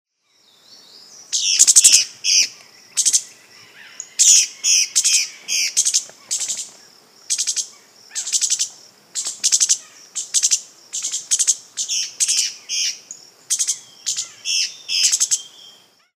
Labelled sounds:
Star-throated Antwren (Rhopias gularis)
- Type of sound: alarm call, song
- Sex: female, male
- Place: Paraibuna, São Paulo, Brazil
- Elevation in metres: 800
- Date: 2013-06-09 11:00